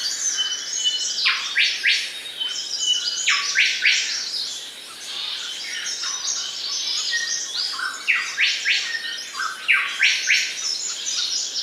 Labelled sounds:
Hooded Whistler (Pachycephala implicata)
- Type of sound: song